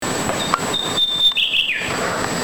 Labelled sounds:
Grey-bellied Tesia (Tesia cyaniventer)
- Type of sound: call
- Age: adult
- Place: Putao Township (near Ziradum), Putao, Kachin, Myanmar
- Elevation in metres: 1600
- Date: 2011-02-24 13:30